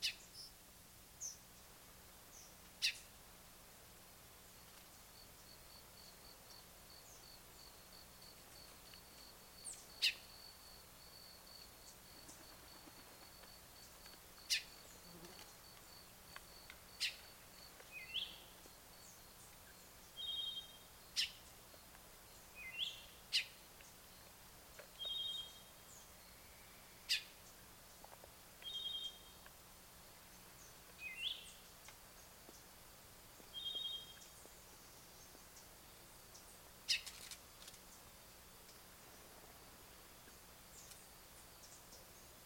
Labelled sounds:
Flame-rumped Tanager (Ramphocelus flammigerus)
- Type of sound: song
- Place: Parque Regional Barbas-Bremen, Filandia, Quindio. Sector Bremen-Buenos Aires, Colombia
- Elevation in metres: 1900
- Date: 2009-04-06 17:45